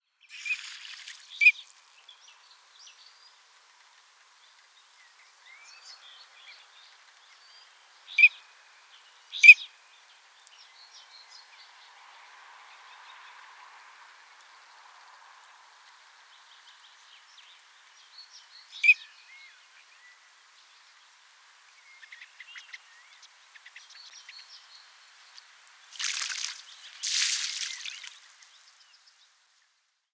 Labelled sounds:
Eurasian Teal (Anas crecca)
- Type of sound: song
- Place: Hammervatnet, Levanger, Nord-Trøndelag, Norway
- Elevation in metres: 30
- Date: 2015-05-13 11:30